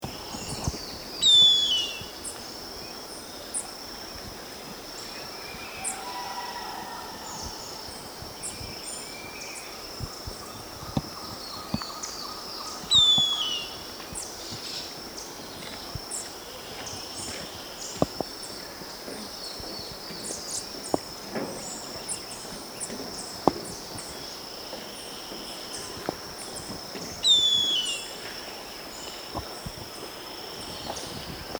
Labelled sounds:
Black-faced Hawk (Leucopternis melanops)
- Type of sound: call
- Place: Gran Sabana, Bolívar, Venezuela
- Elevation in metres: 840
- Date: 2009-08-26 07:30
- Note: Single bird perched high in emergent tree, near bottom of forested valley c. 120m from mic; seen during recording (& photographed), on a bright morning. No loud background species